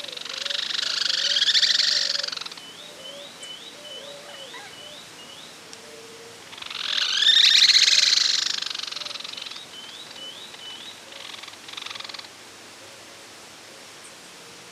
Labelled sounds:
Yellow-chinned Spinetail (Certhiaxis cinnamomeus)